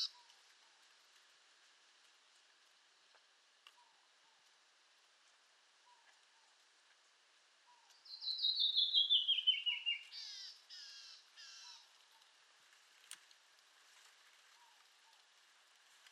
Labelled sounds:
Canyon Wren (Catherpes mexicanus)
- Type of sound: song